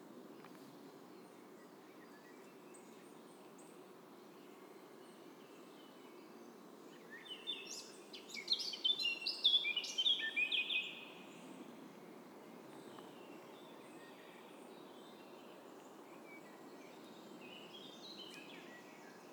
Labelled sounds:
Eurasian Blackcap (Sylvia atricapilla)